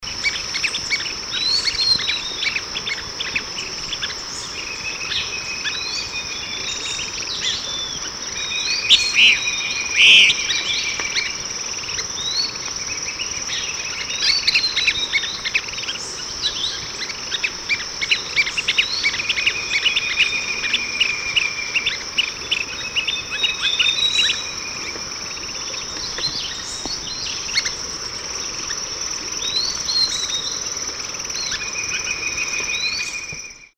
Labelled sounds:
Yellow Tyrannulet (Capsiempis flaveola)
- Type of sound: call
- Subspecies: magnirostris
- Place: Guayas: Río California, Ecuador
- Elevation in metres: 200
- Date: 1992-07-14 07:15